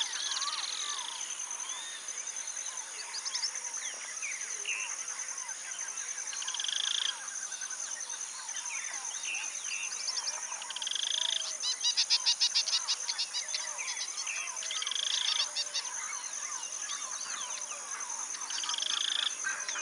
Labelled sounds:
Yellow-chinned Spinetail (Certhiaxis cinnamomeus)
- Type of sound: song